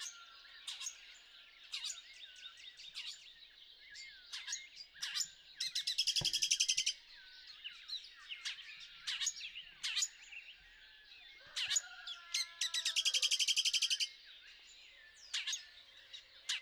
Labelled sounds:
White-throated Towhee (Melozone albicollis)
- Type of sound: song